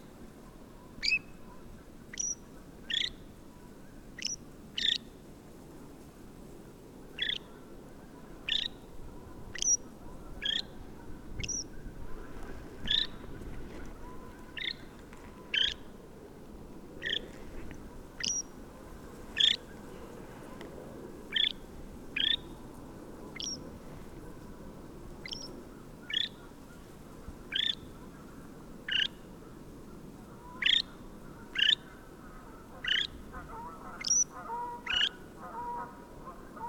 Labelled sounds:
Northern Shrike (Lanius borealis)
- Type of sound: song